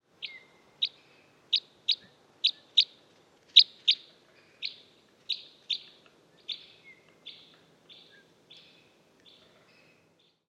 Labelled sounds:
Red Crossbill (Loxia curvirostra)
- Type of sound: flight call
- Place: Bäcksjön, Umeå, Västerbottens län, Sweden
- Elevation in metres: 70
- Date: 2024-03-08 08:00
- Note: SNR 59dB (ISO/ITU). Call type N4/C